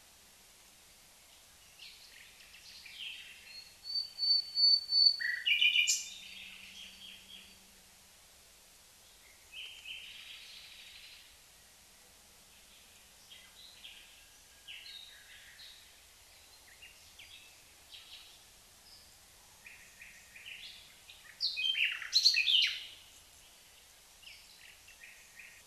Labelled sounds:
Common Nightingale (Luscinia megarhynchos)
- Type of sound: song